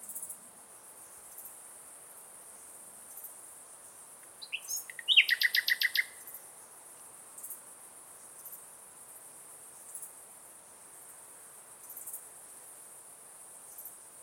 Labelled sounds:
Common Nightingale (Luscinia megarhynchos)
- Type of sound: song